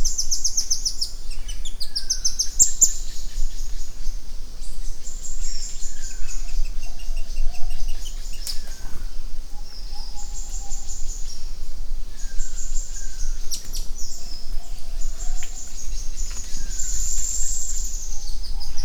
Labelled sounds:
Checker-throated Stipplethroat (Epinecrophylla fulviventris)
- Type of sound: song